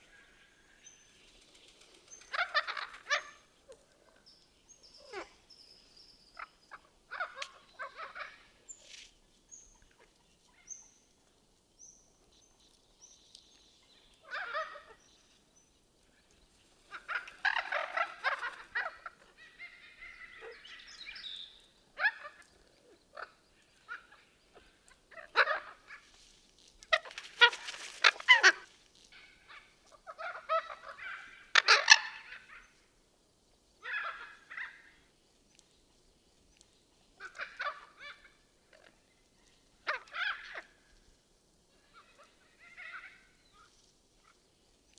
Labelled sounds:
Maroon-fronted Parrot (Rhynchopsitta terrisi)
- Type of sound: call